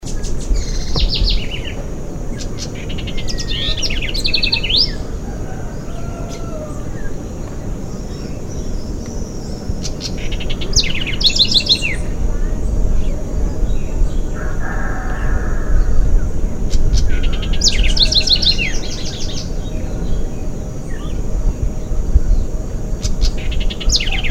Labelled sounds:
House Wren (Troglodytes aedon)
- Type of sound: song
- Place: Colombia Bahía Solano, Choco, Colombia
- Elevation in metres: 20
- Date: 2012-11-22 08:30